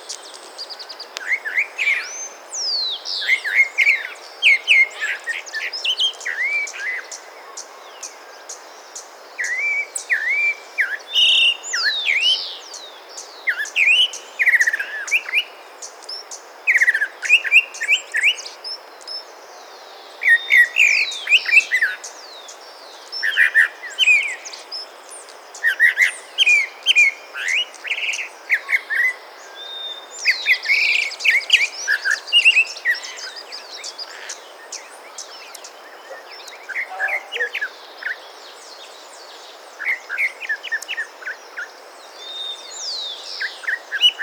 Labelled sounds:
Tropical Mockingbird (Mimus gilvus)
- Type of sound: song